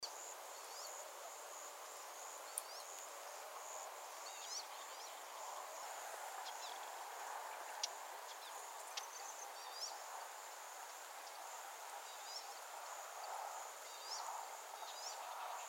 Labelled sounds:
Upcher's Warbler (Hippolais languida)
- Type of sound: call
- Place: Jazan, Saudi Arabia
- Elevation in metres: 160
- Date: 2014-01-22 15:00
- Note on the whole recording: Single bird feeding in trees